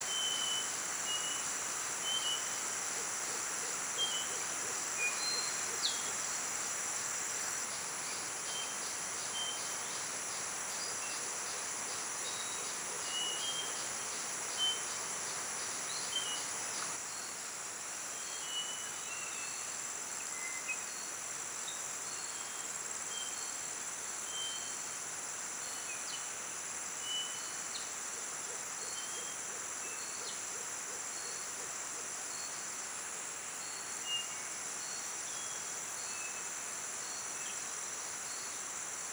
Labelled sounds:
Bare-eyed Myna (Streptocitta albertinae)
- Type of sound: call
- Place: Taliabu Island, Kepulauan Sula Regency, North Maluku, Indonesia
- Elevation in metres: 100
- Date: 2020-02-07 13:00